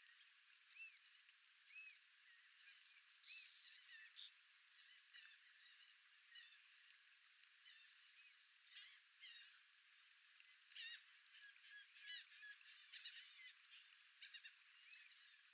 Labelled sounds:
Savannah Sparrow (Passerculus sandwichensis)
- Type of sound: song